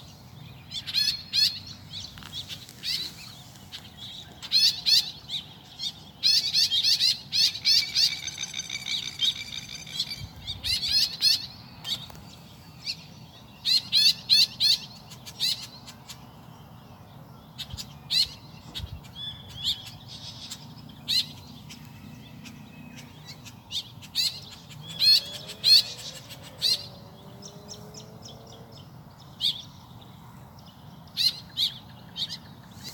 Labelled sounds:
White-breasted Woodswallow (Artamus leucorynchus)